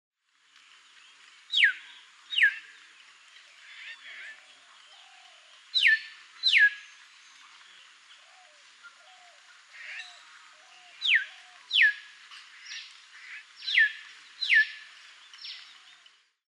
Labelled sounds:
Sri Lanka Hill Myna (Gracula ptilogenys)
- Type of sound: call
- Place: Kudawa area, Sri Lanka
- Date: 2016-03-31 16:00